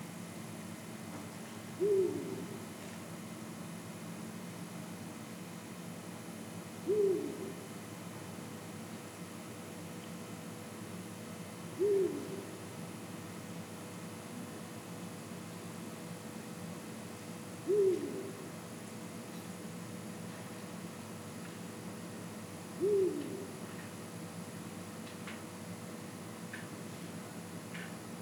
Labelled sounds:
Eurasian Eagle-Owl (Bubo bubo)
- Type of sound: song